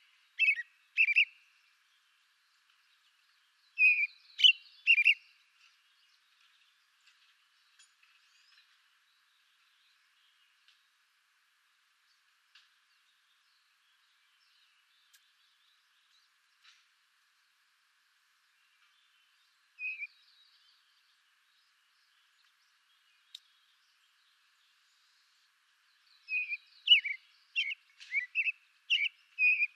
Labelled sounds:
American Robin (Turdus migratorius)
- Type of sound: song